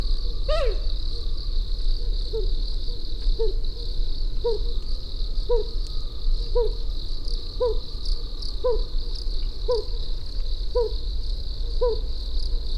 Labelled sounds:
Pallid Scops Owl (Otus brucei)
- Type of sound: call, song
- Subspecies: brucei
- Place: Takhirkol, Kazakhstan
- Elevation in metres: 210
- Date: 2011-04-13 22:38